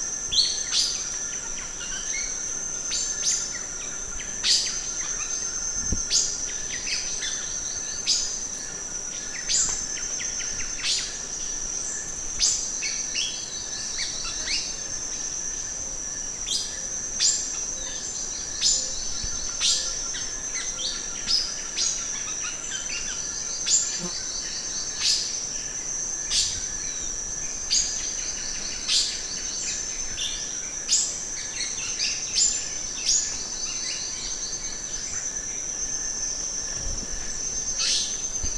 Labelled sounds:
Blue-billed Malimbe (Malimbus nitens)
- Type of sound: call
- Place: Djomo, Bayanga, Sangha-Mbare, Central African Republic
- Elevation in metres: 380
- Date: 2021-02-14 08:00